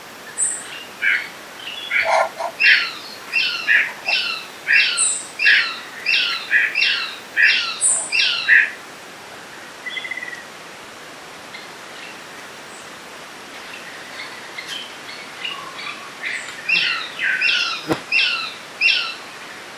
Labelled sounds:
Ochre-bellied Flycatcher (Mionectes oleagineus)
- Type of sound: song
- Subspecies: oleagineus
- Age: adult
- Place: ESEC de Murici, Murici-AL, Alagoas, Brazil
- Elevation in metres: 600
- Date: 2022-01-11 10:41